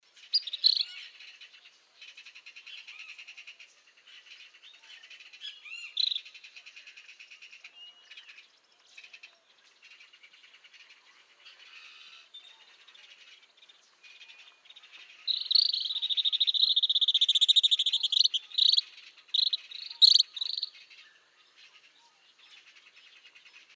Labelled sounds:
Tropical Kingbird (Tyrannus melancholicus)
- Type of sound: call
- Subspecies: satrapa
- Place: nr Puerto Arista, Chiapas, Mexico
- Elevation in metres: 10
- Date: 2015-03-30 06:58